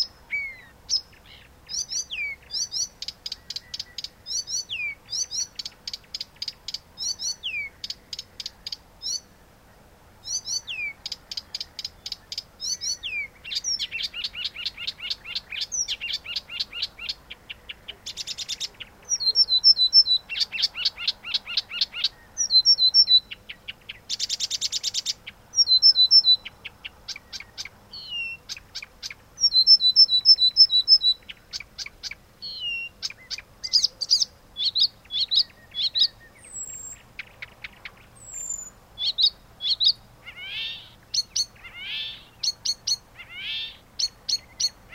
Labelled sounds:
Blyth's Reed Warbler (Acrocephalus dumetorum)
- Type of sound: song